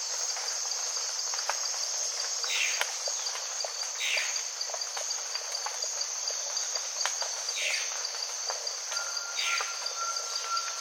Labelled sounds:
Reddish-winged Bare-eye (Phlegopsis erythroptera)
- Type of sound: call